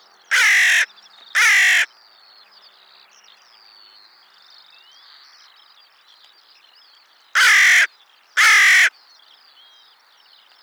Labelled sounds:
Hooded Crow (Corvus cornix)
- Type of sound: call
- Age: adult
- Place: Tempelhofer Feld, Berlin, Germany
- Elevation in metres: 50
- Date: 2014-05-24 09:01
- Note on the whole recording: two Hooded Crows with their different calls and pitches in dialogue